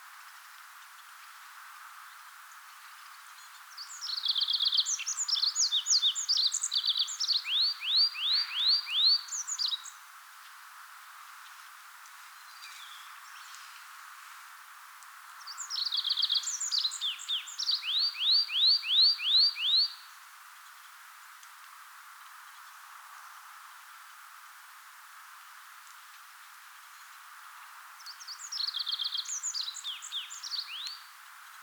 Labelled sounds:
Olive-backed Pipit (Anthus hodgsoni)
- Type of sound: song